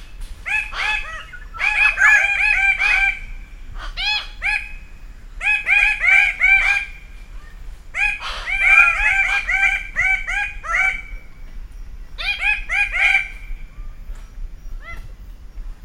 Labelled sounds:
Red Bird-of-paradise (Paradisaea rubra)
- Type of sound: call